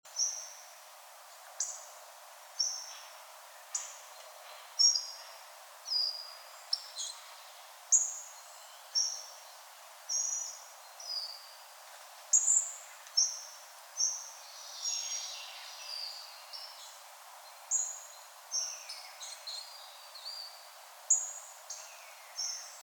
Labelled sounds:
Hawfinch (Coccothraustes coccothraustes)
- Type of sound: song
- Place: Hulkesteinse Bos, Zeewolde, Netherlands
- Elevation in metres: -3
- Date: 2009-02-21 9:00